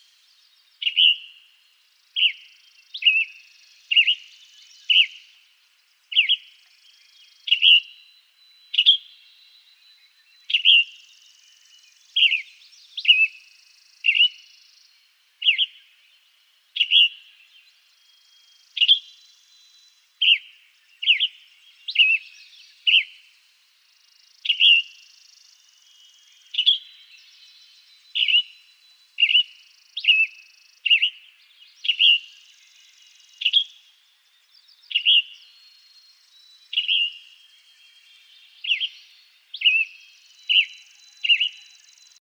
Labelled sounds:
Western Tanager (Piranga ludoviciana)
- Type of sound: song